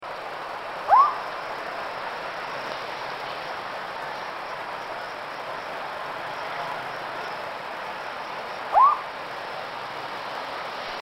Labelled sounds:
Sunda Scops Owl (Otus lempiji)
- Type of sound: song
- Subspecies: lempiji
- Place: Palangka Raya town, Central Kalimantan, Indonesia
- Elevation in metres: 2
- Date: 2009-10-31 20:00
- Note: Male calling in gardens in the village